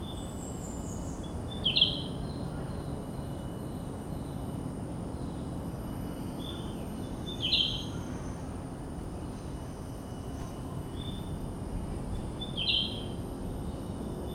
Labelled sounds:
Blue-winged Leafbird (Chloropsis moluccensis)
- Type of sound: song
- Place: Bukit Timah Nature Reserve, Singapore
- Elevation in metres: 50
- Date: 2022-03-11 08:33